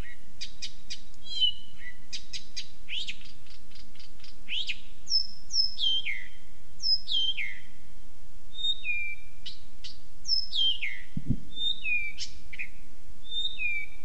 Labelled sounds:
Blyth's Reed Warbler (Acrocephalus dumetorum)
- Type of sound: song